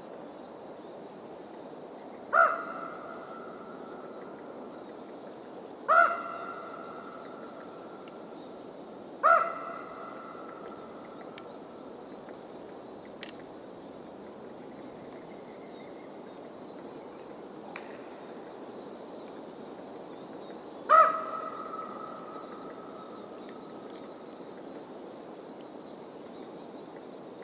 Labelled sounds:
Northern Raven (Corvus corax)